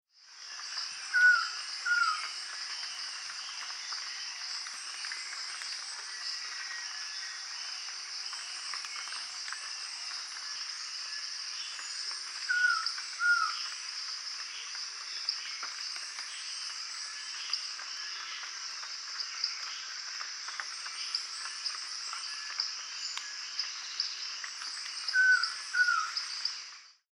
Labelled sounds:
Black-throated Trogon (Trogon rufus)
- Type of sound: song
- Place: Esquinas lodge, Piedras Blancas NP, Puntarenas, Costa Rica
- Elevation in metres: 100
- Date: 2010-03-21 05:25
- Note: (Background: Marbled Woodquail)